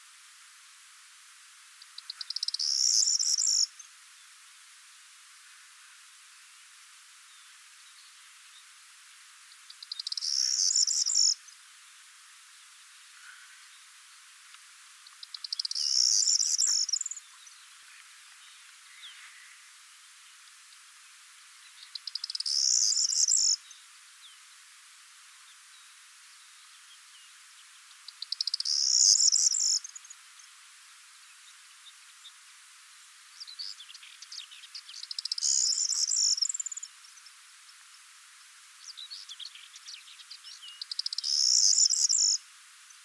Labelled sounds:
Corn Bunting (Emberiza calandra)